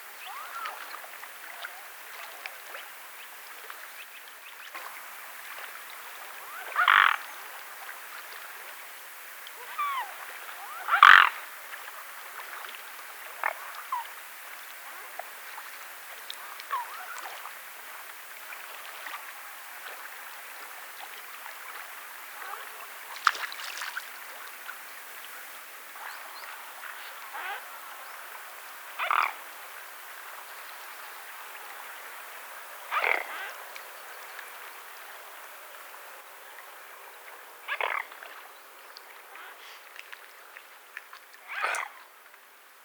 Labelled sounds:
Mute Swan (Cygnus olor)
- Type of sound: call